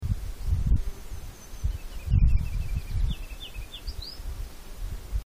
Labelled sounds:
Ruby-crowned Kinglet (Corthylio calendula)
- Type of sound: song
- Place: Mt. Cain, Canada
- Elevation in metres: 1200
- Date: 2015-07-05 10:14